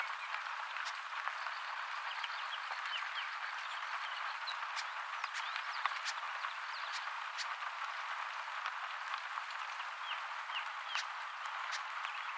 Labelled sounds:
Pearl-breasted Swallow (Hirundo dimidiata)
- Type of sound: flight call
- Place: Aberdeen Plain, Western District, Eastern Cape, South Africa
- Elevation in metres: 750
- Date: 2017-09-16 14:30
- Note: Bird seen calling while flying up and down a gravel road between some Acacia Karoo trees on either side of the road in the dry central Karoo in early Spring